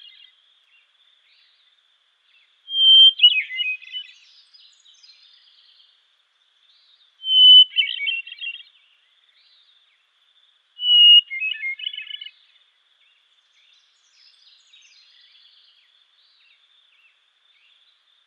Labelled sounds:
Hermit Thrush (Catharus guttatus)